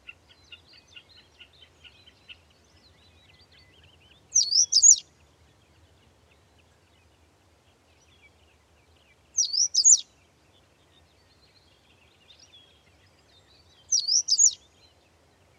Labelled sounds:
Citrine Wagtail (Motacilla citreola)
- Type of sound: song